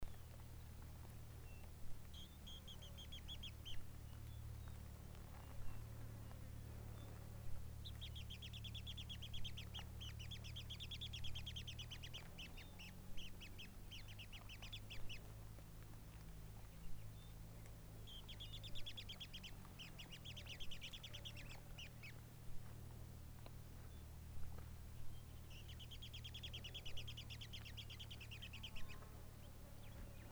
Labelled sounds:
Rusty-vented Canastero (Asthenes dorbignyi)
- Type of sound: song
- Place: Rio Seco, Yavi, Jujuy, Argentina
- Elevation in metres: 3500
- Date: 2012-02-14 12:00